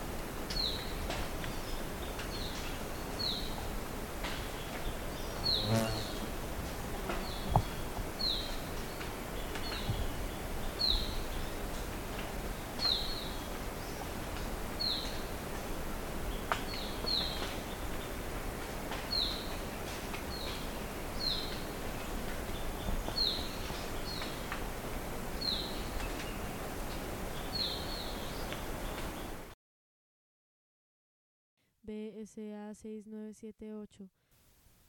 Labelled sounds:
Golden-faced Tyrannulet (Zimmerius chrysops)